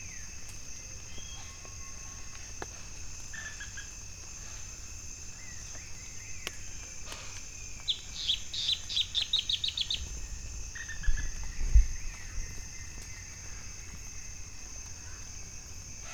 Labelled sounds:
Striated Antbird (Drymophila devillei)
- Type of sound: song